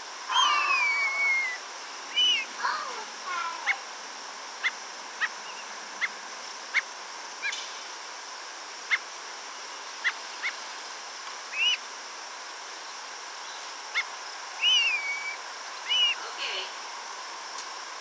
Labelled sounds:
Canada Jay (Perisoreus canadensis)
- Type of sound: song
- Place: Blue Bell Campground, Custer State Park, South Dakota, United States
- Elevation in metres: 1500
- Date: 2015-06-23 13:00
- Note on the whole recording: Large variety of calls, whistles, and whisper song from one of a pair of birds moving through ponderosa pines at the edge of the campground. Same bird as XC254432. This particular bird was constantly vocal as it foraged for food. Unfortunately, there's a lot of human noise in the background from the campground, some of the worst was edited out. There seems to be some Accipiter mimicry in this cut. Filtered lightly below 1kHz